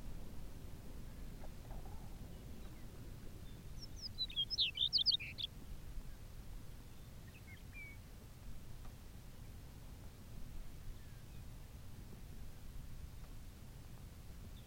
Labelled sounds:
Chestnut-collared Longspur (Calcarius ornatus)
- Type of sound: song